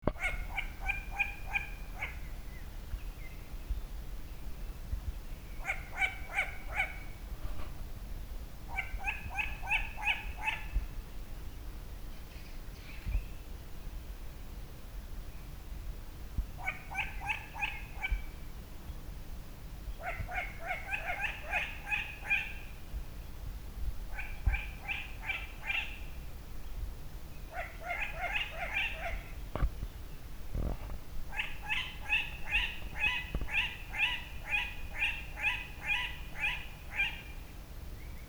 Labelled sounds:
Long-eared Owl (Asio otus)
- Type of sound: alarm call
- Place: Vähä-Leppäjärvi, Valkeakoski, Pirkanmaa, Finland
- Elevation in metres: 110
- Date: 2016-06-30 00:51